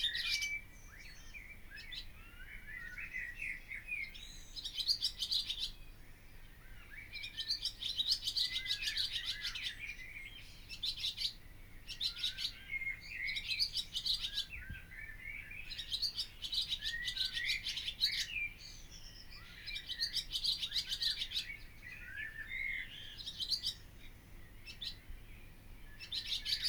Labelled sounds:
Barn Swallow (Hirundo rustica)
- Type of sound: song